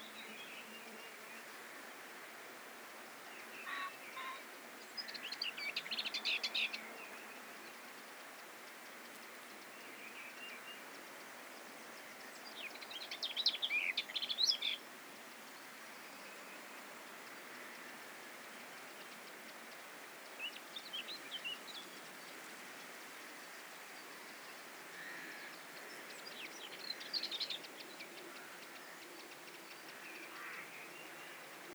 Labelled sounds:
Lesser Whitethroat (Curruca curruca)